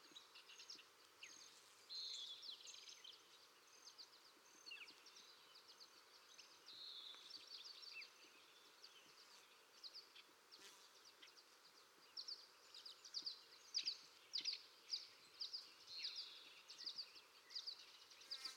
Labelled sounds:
Violet-green Swallow (Tachycineta thalassina)
- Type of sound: call